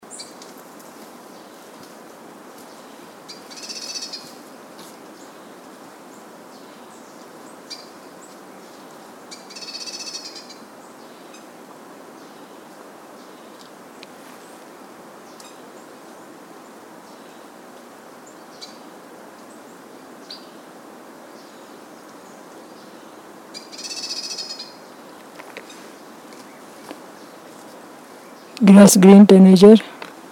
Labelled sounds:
Grass-green Tanager (Chlorornis riefferii)
- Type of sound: song
- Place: Reserva Tapichalaca, Valladolid, Zamora-Chinchipe, Ecuador
- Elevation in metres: 2500
- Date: 2014-12-18 08:30
- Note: A flock of 3 or 4 birds were feeding in the canopy in Tapichalaca Reserve